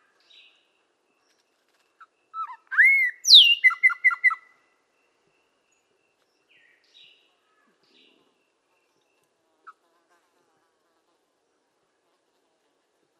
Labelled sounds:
Blue Mockingbird (Melanotis caerulescens)